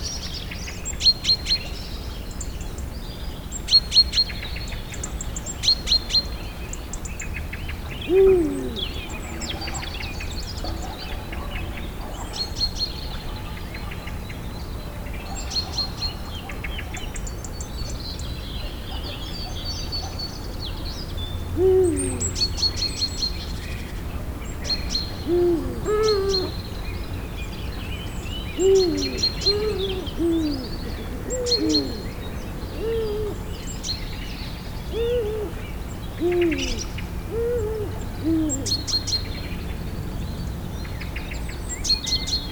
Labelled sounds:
Eurasian Eagle-Owl (Bubo bubo)